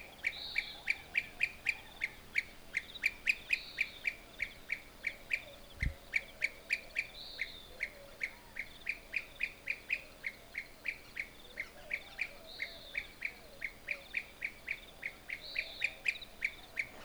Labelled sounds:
Brown-crested Flycatcher (Myiarchus tyrannulus)
- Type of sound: call